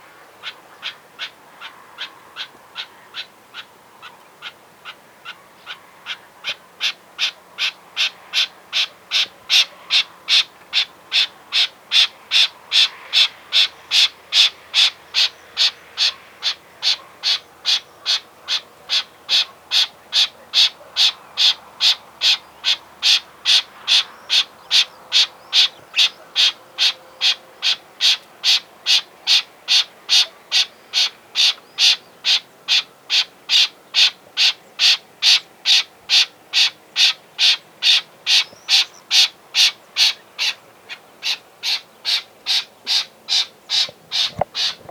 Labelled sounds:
Red-legged Partridge (Alectoris rufa)
- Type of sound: alarm call
- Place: Poussan, Hérault, Occitanie, France
- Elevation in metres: 50
- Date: 2017-05-25 17:00